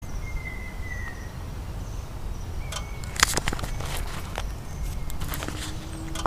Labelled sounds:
Red-winged Tinamou (Rhynchotus rufescens)
- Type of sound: song
- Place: Iporá, State of Goiás, Brazil
- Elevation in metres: 600
- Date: 2023-01-16 06:45
- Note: Royal Road. Crop culture